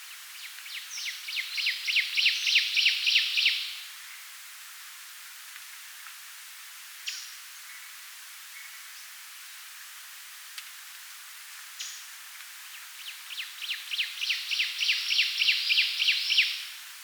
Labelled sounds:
Evergreen Forest Warbler (Bradypterus lopezi)
- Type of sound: song
- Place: Dibililo camp, Mafwemiro forest, Mpwapwa, Dodoma Region, Tanzania
- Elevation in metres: 1972
- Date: 2019-06-07 08:42